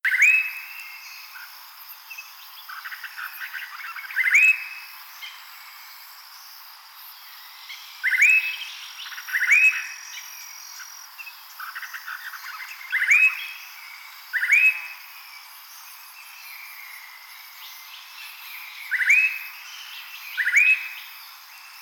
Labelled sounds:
Fülleborn's Boubou (Laniarius fuelleborni)
- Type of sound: song
- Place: Vikongwa camp and general area, Ndundulu, Udzungwa Mts, Tanzania
- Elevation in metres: 1380
- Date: 2018-11-01 09:09